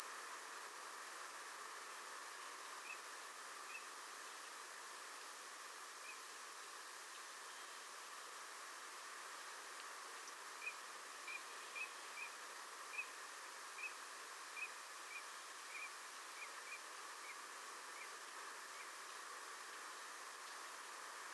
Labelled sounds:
Eurasian Teal (Anas crecca)
- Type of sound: nocturnal flight call
- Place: Plaça Vila VNG - Catalunya, Spain
- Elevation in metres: 20
- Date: 2022-03-28 02:11